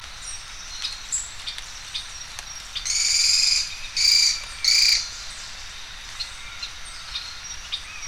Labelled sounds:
Drab-breasted Bamboo Tyrant (Hemitriccus diops)